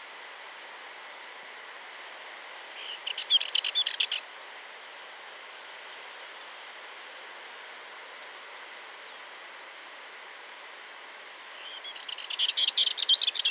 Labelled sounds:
Dartford Warbler (Curruca undata)
- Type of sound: song